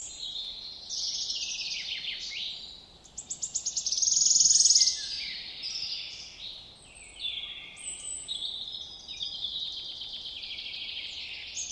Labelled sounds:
Wood Warbler (Phylloscopus sibilatrix)
- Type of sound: song
- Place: Vouillé, Vienne, Nouvelle-Aquitaine, France
- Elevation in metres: 140
- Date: 2018-05-27 15:00